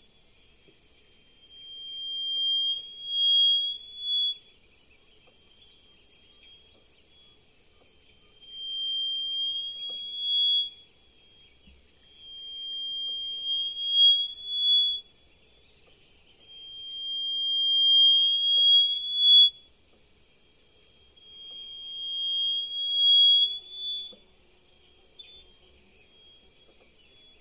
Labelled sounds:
Black-and-gold Cotinga (Lipaugus ater)
- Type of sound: song